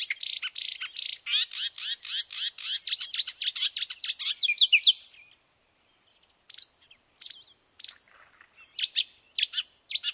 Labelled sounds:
Marsh Warbler (Acrocephalus palustris)